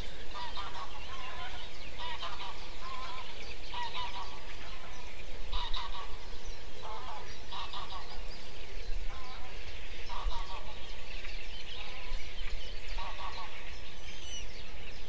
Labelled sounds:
Greylag Goose (Anser anser)